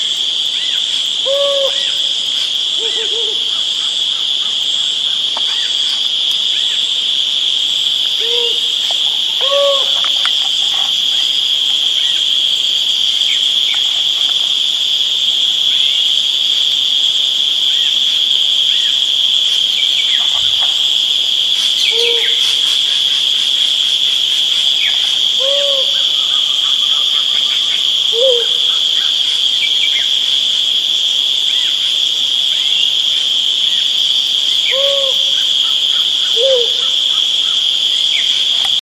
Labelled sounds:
Mottled Wood Owl (Strix ocellata)
- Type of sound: call
- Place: Bardia NP, Dalla Corridor, Nepal
- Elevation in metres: 140
- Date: 2015-06-17 19:30
- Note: NEW IN NEPAL!! 2 birds, probably a pair, hooping long hoops . Birds where reacting to the playback first night, other night they seem to be frightened by it and called less from more distance. This is the first time the species is recorded in Nepal, it has not previous been mentioned in 'Birds of Nepal' by Inskipp, not even in the vagrant list. So we where vary careful to upload the sound first. But now we are sure because the identification has been approved by Carol and Tim Inskipp and the species will be in there next "Field guide of Nepal"! Also you can read more about this in the 'unknown species' pages in XC